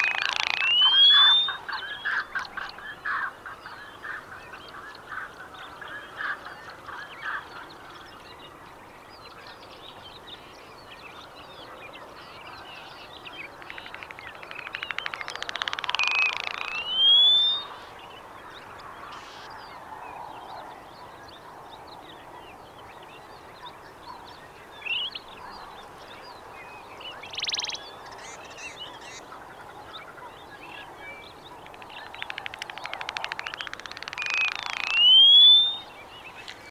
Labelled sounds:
Cape Clapper Lark (Mirafra apiata)
- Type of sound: song